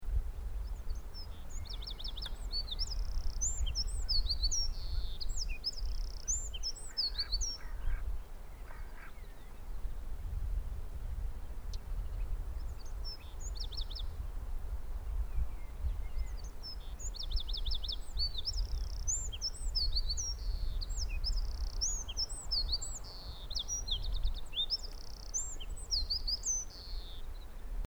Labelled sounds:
Eurasian Wren (Troglodytes troglodytes)
- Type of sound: song
- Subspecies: zetlandicus
- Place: Scousburgh, Shetland Islands, Scotland, United Kingdom
- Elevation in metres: 20
- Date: 2022-05-03 08:30
- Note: Song phrases from bird at edge of reedbed; also single call from second bird (female?)